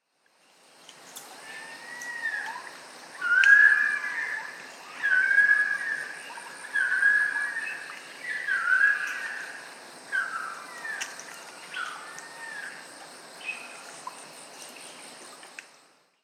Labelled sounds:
Lesser Fish Eagle (Haliaeetus humilis)
- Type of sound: song
- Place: Sri Phang Nga National Park, Khura Buri, Chang Wat Phang-nga, Thailand
- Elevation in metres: 70
- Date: 2016-04-14 06:00